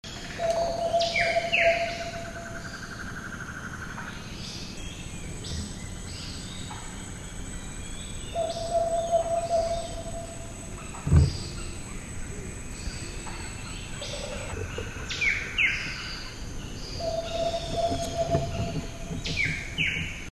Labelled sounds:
Sungrebe (Heliornis fulica)
- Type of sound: call
- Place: Belo Monte, right bank of Rio Xingu, Pará, Brazil
- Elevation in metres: 100
- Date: 2008-04-16 07:00
- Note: flooded igapo forest. Intervals of about 40 seconds between sequences